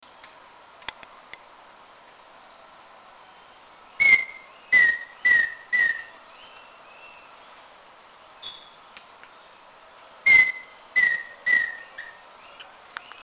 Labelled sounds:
Black-faced Antthrush (Formicarius analis)
- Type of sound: call
- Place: La Mesa, Cocle Province, Panama
- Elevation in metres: 800
- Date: 2012-10-19
- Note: bird calls at forest edge